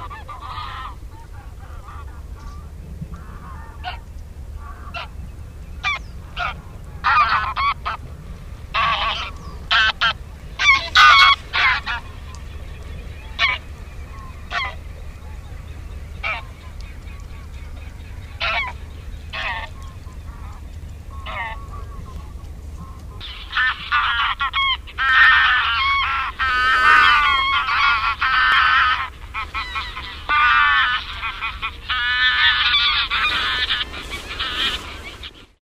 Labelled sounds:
Greylag Goose (Anser anser)
- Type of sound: flight call